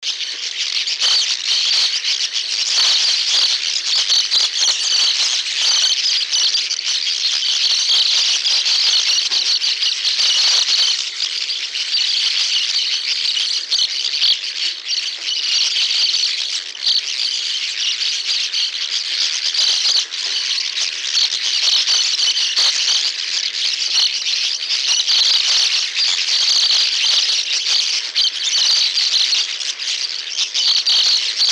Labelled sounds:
Golden-winged Parakeet (Brotogeris chrysoptera)
- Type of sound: call
- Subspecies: chrysoptera
- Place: Colakreek, s Para, Suriname
- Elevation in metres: 10
- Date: 2019-07-26 12:58
- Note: Sitting flock of approx 70 birds in an isolated tall tree around the park buildings open space